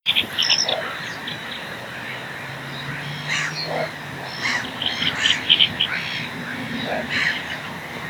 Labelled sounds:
Little Bittern (Ixobrychus minutus)
- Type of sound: song
- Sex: male
- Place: Barnsley District (near Manvers), South Yorkshire, England, United Kingdom
- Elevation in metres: 20
- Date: 2016-06-06 16:00
- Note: 3 barks from a returning male